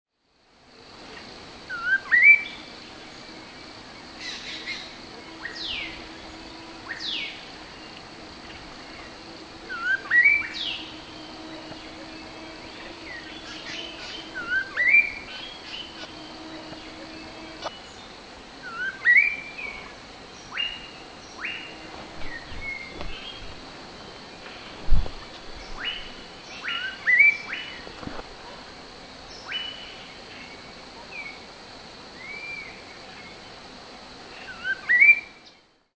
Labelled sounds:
White-breasted Wood Wren (Henicorhina leucosticta)
- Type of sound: song
- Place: Reserva de Vida Silvestre El Armado, Olancho, Honduras
- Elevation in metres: 1900
- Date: 2013-05-08 14:00